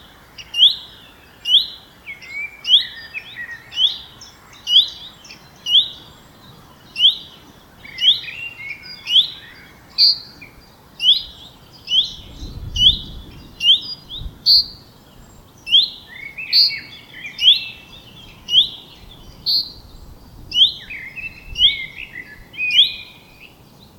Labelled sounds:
Common Chaffinch (Fringilla coelebs)
- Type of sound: call
- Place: Laakdal, Antwerpen, Vlaanderen, Belgium
- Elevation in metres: 40
- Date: 2017-04-22 11:20